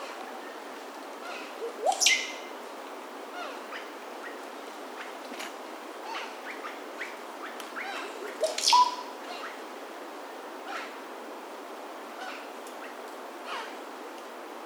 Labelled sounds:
Russet-backed Oropendola (Psarocolius angustifrons)